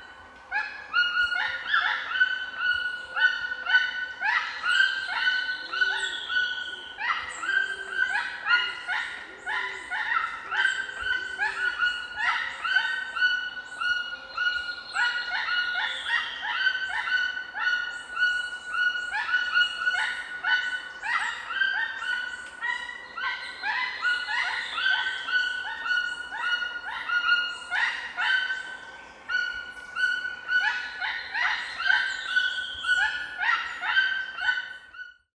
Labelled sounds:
White-throated Toucan (Ramphastos tucanus)
- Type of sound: song